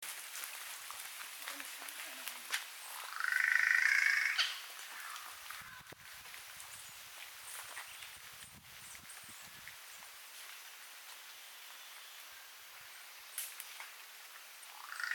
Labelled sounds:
Jamaican Crow (Corvus jamaicensis)
- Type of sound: call
- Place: Portland Parish, Jamaica
- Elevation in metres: 220
- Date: 2017-03-16 09:00